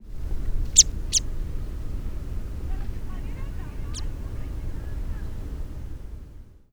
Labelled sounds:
Pechora Pipit (Anthus gustavi)
- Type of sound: flight call
- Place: Træna, Norway
- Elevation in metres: 0
- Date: 2016-09-22 13:30
- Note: Bird flushed on close distance